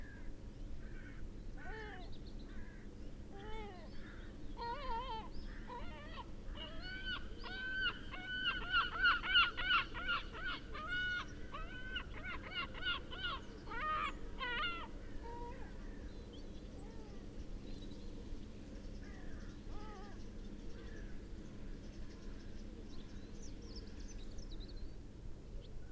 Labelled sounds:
Lesser Black-backed Gull (Larus fuscus)
- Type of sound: call, flight call
- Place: Ryedale District (near Helperthorpe), North Yorkshire, England, United Kingdom
- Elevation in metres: 80
- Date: 2017-08-28 07:45
- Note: Lesser black-backed gull call ... not filtered ... parabolic ... background noise